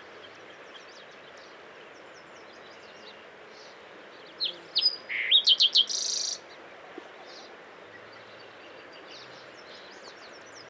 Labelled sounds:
Green-tailed Towhee (Pipilo chlorurus)
- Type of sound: song